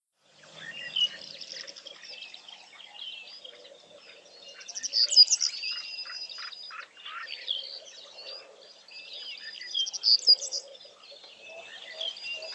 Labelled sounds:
Monotonous Lark (Mirafra passerina)
- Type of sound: song
- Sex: male
- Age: adult
- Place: Klipfontein Farm, Dealesville, Tokologo Local Municipality, Lejweleputswa District Municipality, Free State, South Africa
- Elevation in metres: 1300
- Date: 2009-03-08 08:30
- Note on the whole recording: An out-of-range male singing from a low tree in scattered thornveld in grassland. Recording modified slightly using high- and low pass filtering and normalization